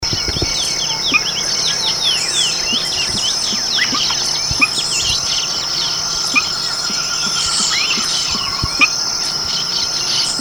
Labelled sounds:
Paint-billed Crake (Neocrex erythrops)
- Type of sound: call
- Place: Iberia, Madre de Dios, Peru
- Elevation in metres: 300
- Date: 2011-11-15 05:25
- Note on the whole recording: Response to playback (but without additional playback since recording XC91320) from one of two birds in grassy field edge. Unseen. Almost singing again (but more softly than when first heard), then returning to pumping vocalization